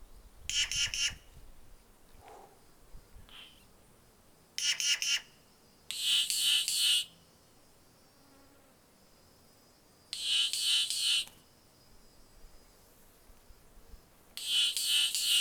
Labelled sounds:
Inca Jay (Cyanocorax yncas)
- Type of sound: alarm call